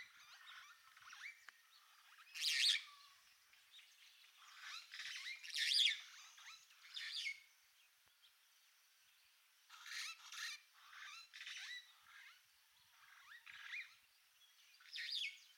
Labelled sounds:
Long-tailed Glossy Starling (Lamprotornis caudatus)
- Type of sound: call